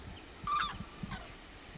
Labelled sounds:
Common Crane (Grus grus)
- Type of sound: flight call
- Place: Savignac-de-Miremont, Dordogne, Nouvelle-Aquitaine, France
- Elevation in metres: 130
- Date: 2023-11-22 17:44